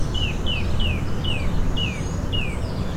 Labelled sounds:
Golden-faced Tyrannulet (Zimmerius chrysops)
- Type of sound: song
- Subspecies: chrysops
- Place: Armenia, Armenia, Quindío, Colombia
- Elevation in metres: 1500
- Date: 2018-12-26 08:42
- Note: Grabación hecha en el Parque de la Vida, al interior de la ciudad de Armenia